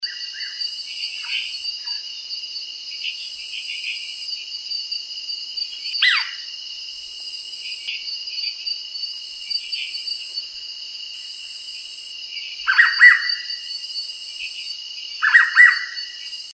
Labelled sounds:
Elegant Pitta (Pitta elegans)
- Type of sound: song
- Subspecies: maria
- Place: Sumba - forest patch km 51, Indonesia
- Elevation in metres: 650
- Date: 2015-06-15 08:30